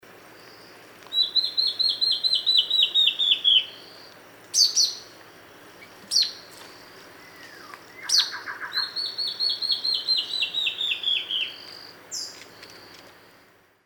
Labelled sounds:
Black-faced Antbird (Myrmoborus myotherinus)
- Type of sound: call, song
- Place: Serra dos Carajás. Grota Funda road, Brazil
- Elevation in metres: 240
- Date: 2005-10-29 07:38
- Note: Terra firme forest. Same pair as recorded in XC345603